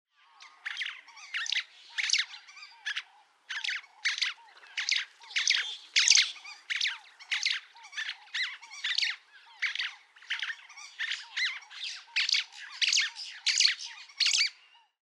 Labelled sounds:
White-browed Sparrow-Weaver (Plocepasser mahali)